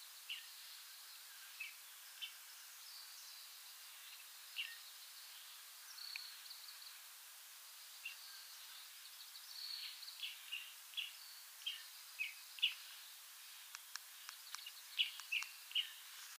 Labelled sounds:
Western Bluebird (Sialia mexicana)
- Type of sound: dawn song